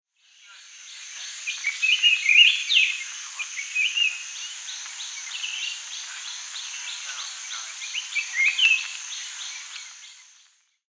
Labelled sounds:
Black-crested Bulbul (Rubigula flaviventris)
- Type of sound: song
- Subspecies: xanthops
- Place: Kelatha Wildlife Sanctuary, Myanmar
- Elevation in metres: 190
- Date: 2018-03-24 09:00